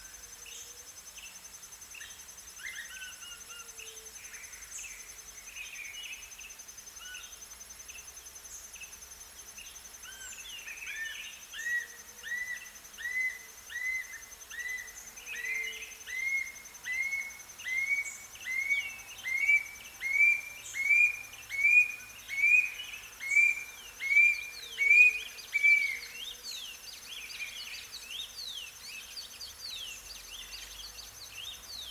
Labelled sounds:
Grey-hooded Attila (Attila rufus)
- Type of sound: call, song
- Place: Doutor Pedrinho, Doutor Pedrinho, Santa Catarina, Brazil
- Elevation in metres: 500
- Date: 2015-12-04 10:45